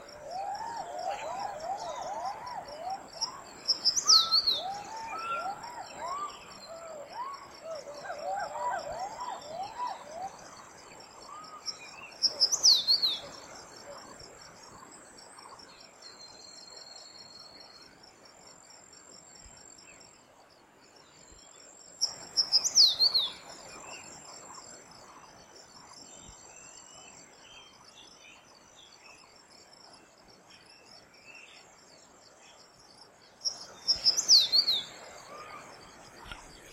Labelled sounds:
Crested Bunting (Emberiza lathami)
- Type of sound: call, song
- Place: Grassland on a braided riverbed below Sally Lake, Mishmi Hills, Arunachal Pradesh, India
- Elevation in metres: 400
- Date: 2014-05-03 08:30